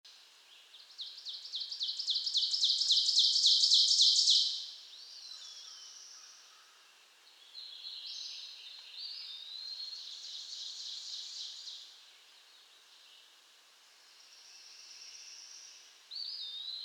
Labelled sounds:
Ovenbird (Seiurus aurocapilla)
- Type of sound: song
- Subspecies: aurocapilla
- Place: Rock Bridge Trail, Daniel Boone N.F., Kentucky, United States
- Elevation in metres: 300
- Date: 2023-05-13 09:09